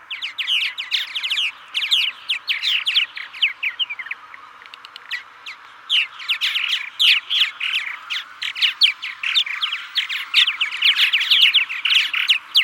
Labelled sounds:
Purple Martin (Progne subis)